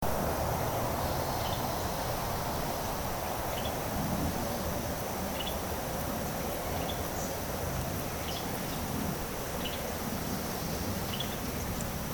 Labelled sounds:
Western Tanager (Piranga ludoviciana)
- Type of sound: call
- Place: Patagonia Roadside Rest Area, Patagonia, AZ, United States
- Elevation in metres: 1200
- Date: 2015-09-08 09:20